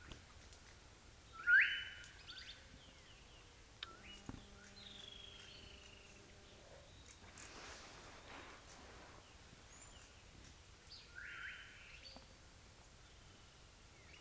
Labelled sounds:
Pale-browed Tinamou (Crypturellus transfasciatus)
- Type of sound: call
- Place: Tumbes Province, Tumbes, Peru
- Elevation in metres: 160
- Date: 2018-12-12 09:00